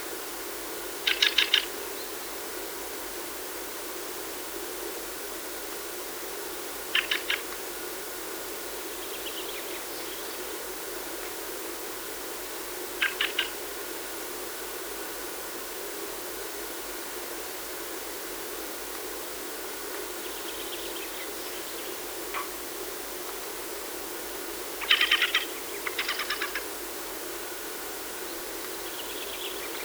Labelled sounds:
Common Blackbird (Turdus merula)